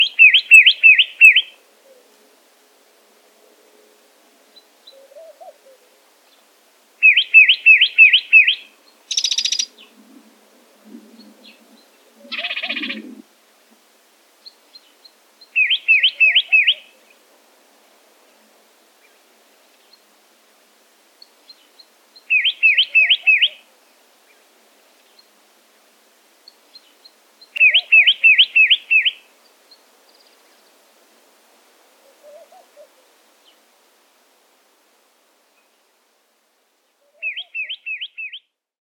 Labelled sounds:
Ashy Tit (Melaniparus cinerascens)
- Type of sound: call
- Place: City of Matlosana (near Hartbeesfontein), Southern DC, North West, South Africa
- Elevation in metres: 1500
- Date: 2021-06-25 08:00